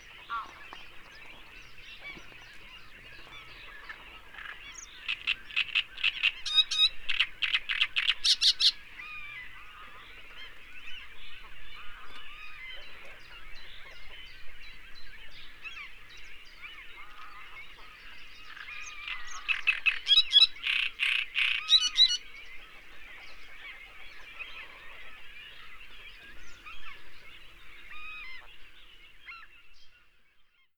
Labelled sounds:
Great Reed Warbler (Acrocephalus arundinaceus)
- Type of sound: song